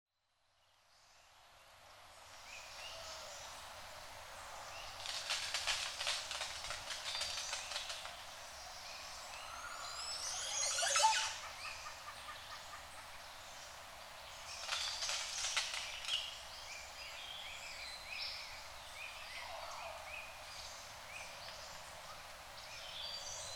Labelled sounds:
Montezuma Oropendola (Psarocolius montezuma)
- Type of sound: song
- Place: Parque del Este. Montes de Oca, San José, Costa Rica
- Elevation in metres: 1400
- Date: 2016-10-09 10:30
- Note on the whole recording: Amplified recording. Recording says oct 10 but was sunday oct 9